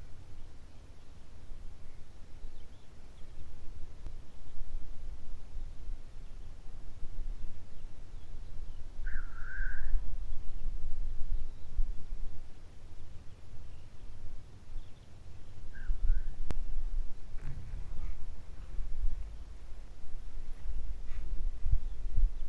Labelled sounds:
Black Grouse (Lyrurus tetrix)